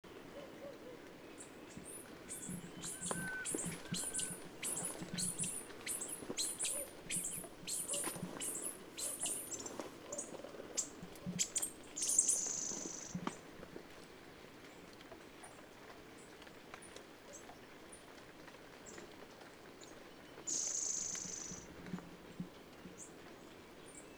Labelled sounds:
Lacrimose Mountain Tanager (Anisognathus lacrymosus)
- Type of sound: call
- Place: Bosque Paja Blanca, Chotas, Cajamarca, Peru
- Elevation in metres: 3000
- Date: 2008-08-07 7:13